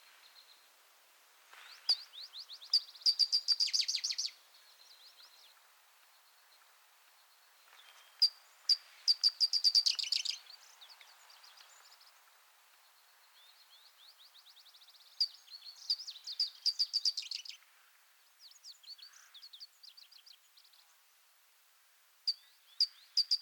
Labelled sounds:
California Towhee (Melozone crissalis)
- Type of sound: song